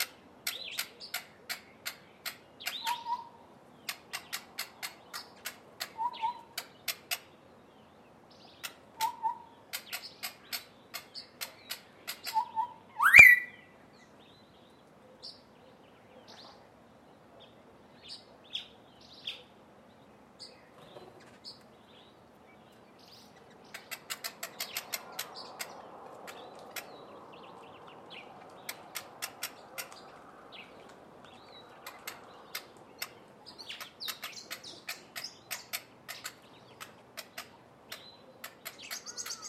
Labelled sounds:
Southern Boubou (Laniarius ferrugineus)
- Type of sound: alarm call